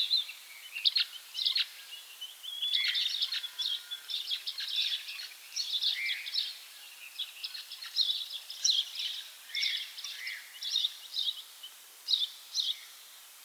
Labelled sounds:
Western Wood Pewee (Contopus sordidulus)